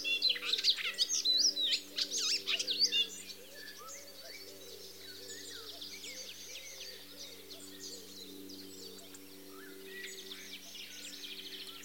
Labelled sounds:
Icterine Warbler (Hippolais icterina)
- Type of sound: song